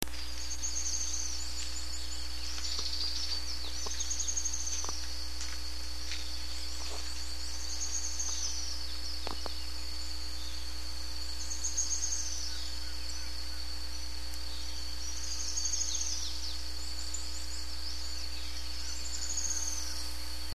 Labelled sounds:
Grey-headed Spinetail (Cranioleuca semicinerea)
- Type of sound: song
- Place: RPPN Serra do Contente, Gravatá, Pernambuco, Brazil
- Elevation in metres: 720
- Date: 2009-09-15 7:30